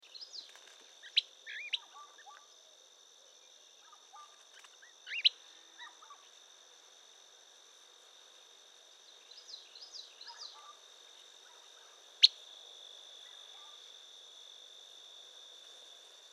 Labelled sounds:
Western Kingbird (Tyrannus verticalis)
- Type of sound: call
- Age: adult, juvenile
- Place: Rodeo, Hidalgo County, New Mexico, United States
- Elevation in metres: 1200
- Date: 2019-07-14 06:50
- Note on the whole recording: adult with a fledged young around the nesting tree; nice section after 1:08 with lengthy piping trill series, longer than usual; excited outburst after 2:39, 3:18; many calls otherwise